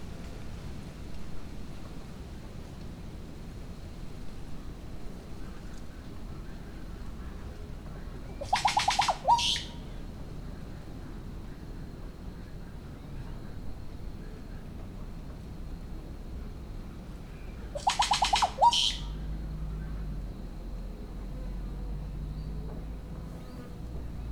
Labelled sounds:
Dusky-green Oropendola (Psarocolius atrovirens)
- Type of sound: song